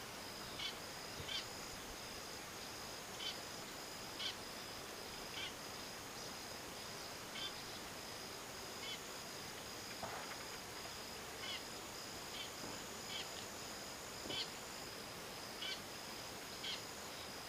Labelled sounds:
African Reed Warbler (Acrocephalus baeticatus)